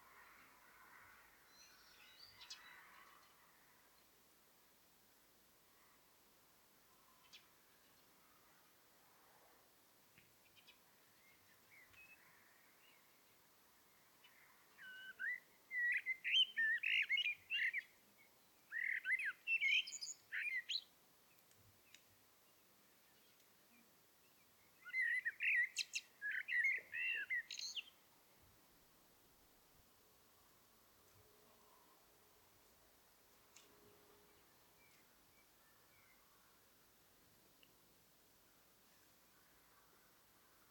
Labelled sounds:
Common Blackbird (Turdus merula)
- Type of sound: song